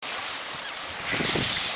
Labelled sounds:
Red Knot (Calidris canutus)
- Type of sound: call
- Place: Praia Norte, Viana do Castelo, Portugal
- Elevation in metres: 0
- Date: 2013-09-07 17:00
- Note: At high tide, near the surf